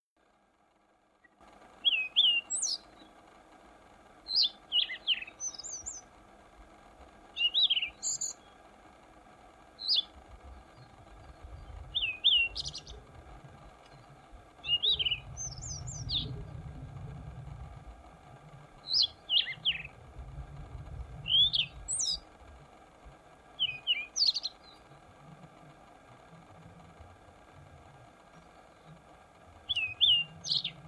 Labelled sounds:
Rufous-tailed Scrub Robin (Cercotrichas galactotes)
- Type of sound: song
- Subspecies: syriaca
- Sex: male
- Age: adult
- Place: Anatoliki Attiki, Attica, Decentralized Administration of Attica, Greece
- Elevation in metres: 50
- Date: 2016-05-17 08:00
- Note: A male singing from the top of a small tree